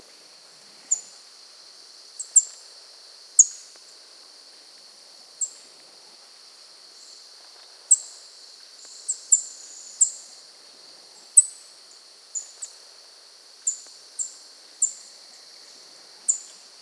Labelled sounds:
Tufted Titmouse (Baeolophus bicolor)
- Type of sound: call
- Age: adult
- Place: Goethe State Park, Levy County, Florida, United States
- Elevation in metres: 20
- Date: 2022-03-16 07:26
- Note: Calls from a small flock 2 or 3m up in some brush near a small stream